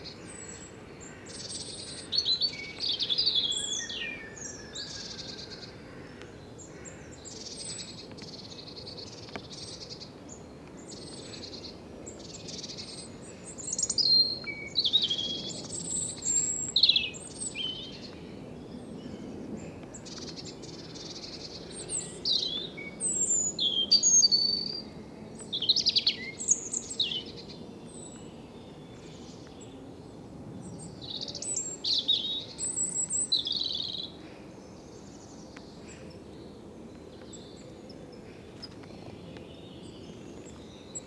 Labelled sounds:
European Robin (Erithacus rubecula)
- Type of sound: song